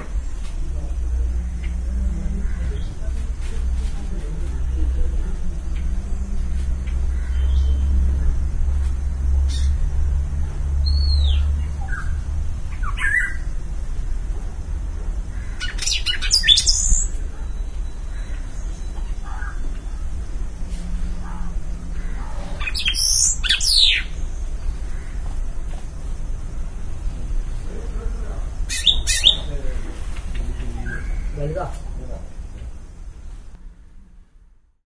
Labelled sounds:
Jerdon's Leafbird (Chloropsis jerdoni)
- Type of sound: call